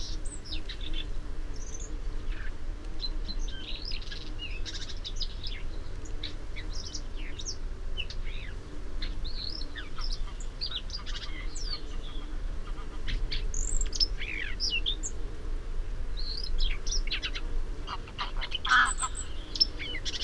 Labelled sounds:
Common Whitethroat (Curruca communis)